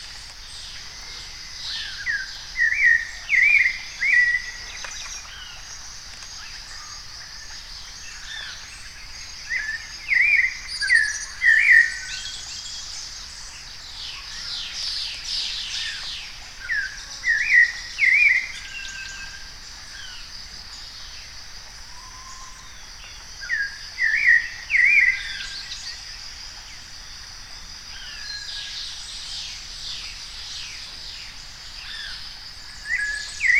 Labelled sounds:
Spectacled Thrush (Turdus nudigenis)
- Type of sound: song
- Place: Casa Maria, Carabobo, Venezuela
- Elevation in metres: 700
- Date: 2003-07-22 17:00
- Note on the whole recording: ID certainty 90%. (Archiv. tape 171 side A track 36 seq. A)